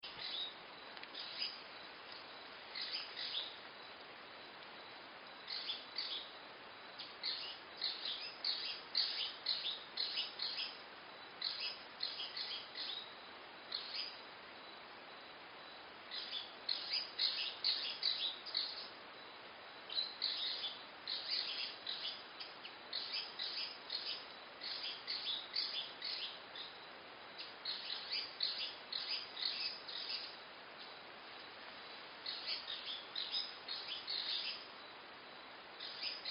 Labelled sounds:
Crested Ant Tanager (Habia cristata)
- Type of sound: flight call
- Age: adult
- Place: PN Tatamá, Montezuma trail near Pueblo Rico, Risaralda, Colombia
- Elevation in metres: 1300
- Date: 2020-06-18 04:30